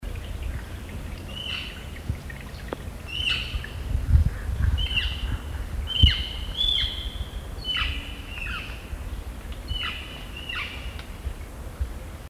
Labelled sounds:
Song Parrot (Geoffroyus heteroclitus)
- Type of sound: flight call
- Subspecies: heteroclitus
- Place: Tawaitara 3 km E Kirakira, Makira, Solomon Islands
- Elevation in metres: 20
- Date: 2006-11-24 16:35
- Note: Not seen. Tape ref. B 466-468